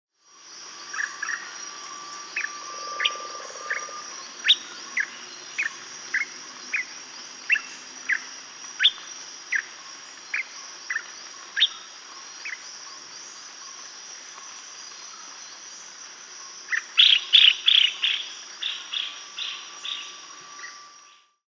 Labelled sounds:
Cream-vented Bulbul (Pycnonotus simplex)
- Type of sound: song
- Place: Rainforest Discovery Center, Sepilok, Sabah, Borneo, Malaysia
- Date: 2017-02-11 06:30
- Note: Song and call in flight at end